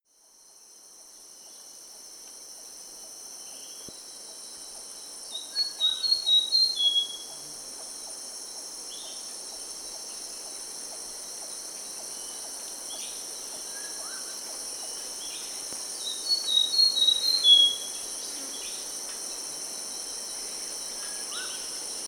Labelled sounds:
Brown Fulvetta (Alcippe brunneicauda)
- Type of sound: song
- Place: Sarawak; Sri Aman Division, Batang Ai National Park, Lubang Baya field station, Malaysia
- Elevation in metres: 150
- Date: 2017-10-10 11:00
- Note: secondary forest edge Field Number: SWK2017 JRS 207